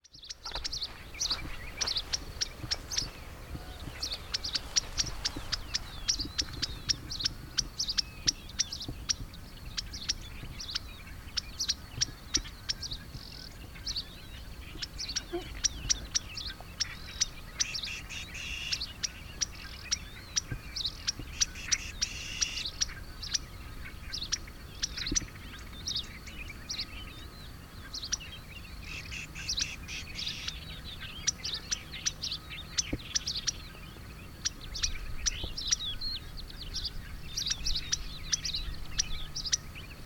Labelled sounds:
Savi's Warbler (Locustella luscinioides)
- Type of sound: call
- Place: Al Maha / Saih as Siderah road, Abu Dhabi, United Arab Emirates
- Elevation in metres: 50
- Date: 2021-03-05 07:30
- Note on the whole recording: Calls of a migrant, responding to playback in dense bushes alongside pivot field; second bird on other side of track. Location in main pivot fields to south of mapped location. Same bird as featured in XC633654